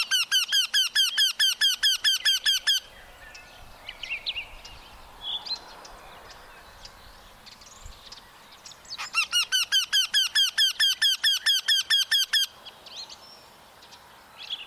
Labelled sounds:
Eurasian Wryneck (Jynx torquilla)
- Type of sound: song